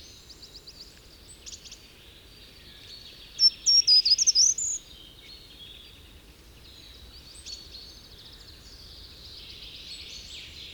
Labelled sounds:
Short-toed Treecreeper (Certhia brachydactyla)
- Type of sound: song